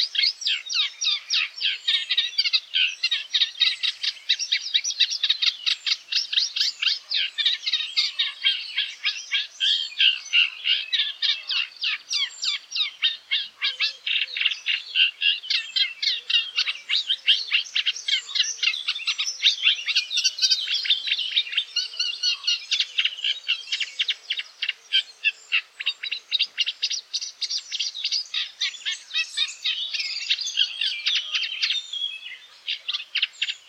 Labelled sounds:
Eurasian Reed Warbler (Acrocephalus scirpaceus)
- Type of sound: song